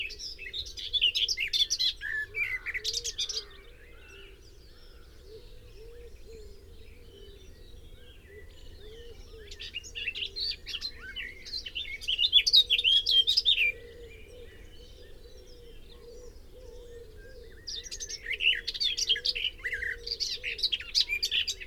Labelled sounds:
Garden Warbler (Sylvia borin)
- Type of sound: song
- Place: Ryedale District (near West Lutton), North Yorkshire, England, United Kingdom
- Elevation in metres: 100
- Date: 2018-05-05 05:50